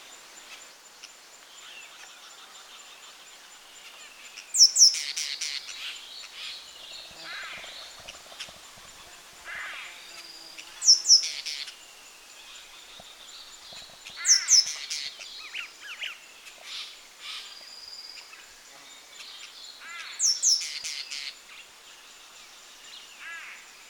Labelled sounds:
Southern Black Tit (Melaniparus niger)
- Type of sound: call